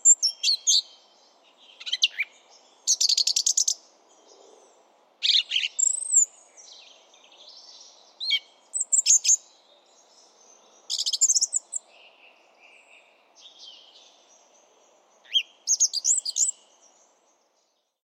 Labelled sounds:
Song Thrush (Turdus philomelos)
- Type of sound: song